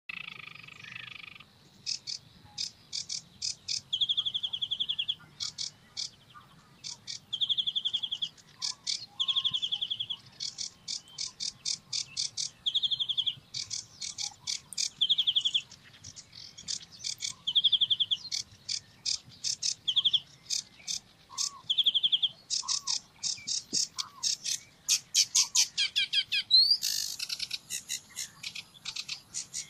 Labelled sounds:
Sedge Warbler (Acrocephalus schoenobaenus)
- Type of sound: song
- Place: Oder-Spree (near Storkow (Mark)), Brandenburg, Germany
- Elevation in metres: 30
- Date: 2018-04-15 06:13